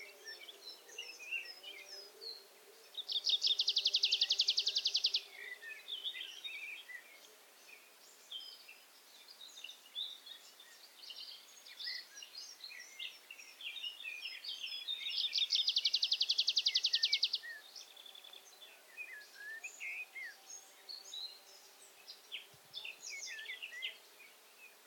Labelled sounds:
Tree Pipit (Anthus trivialis)
- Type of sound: song